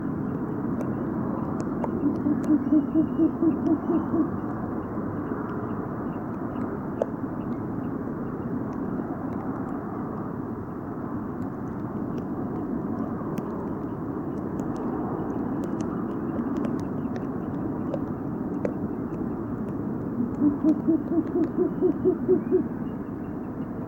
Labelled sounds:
Short-eared Owl (Asio flammeus)
- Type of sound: song
- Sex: male
- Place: TISNES, TROMSØ, Norway
- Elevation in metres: 0
- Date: 2019-05-15 06:30
- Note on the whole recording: H5 and Telinga Pro-X without parabola